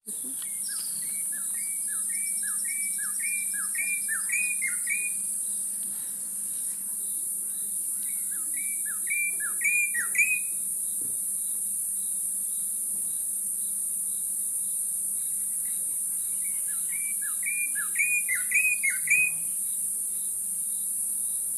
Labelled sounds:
White-browed Robin-Chat (Cossypha heuglini)
- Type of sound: song
- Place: Kruger Park, Ehlanzeni, Mpumalanga, South Africa
- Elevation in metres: 170
- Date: 2017-11-25 12:30